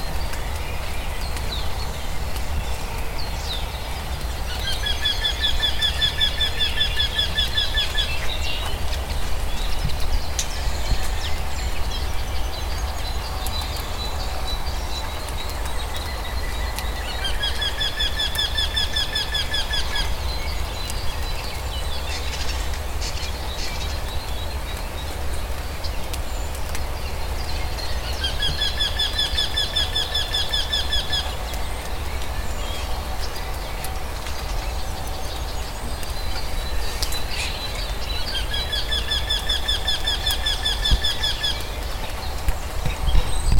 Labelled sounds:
Eurasian Wryneck (Jynx torquilla)
- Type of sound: song